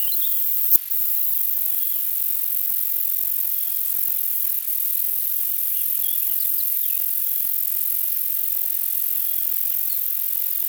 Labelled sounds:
Large Saw-tailed Bush-cricket (Polysarcus denticauda)
- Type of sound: calling song